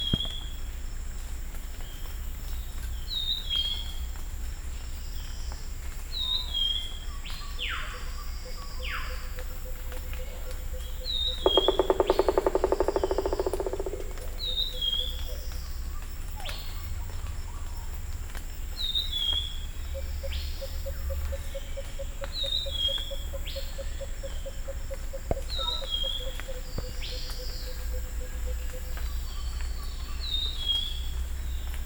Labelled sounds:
White-chested Babbler (Pellorneum rostratum)
- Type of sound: call
- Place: Sungai Wain Protection Forest, East Kalimantan, Borneo, Indonesia
- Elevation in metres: 100
- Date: 2015-03-28 06:30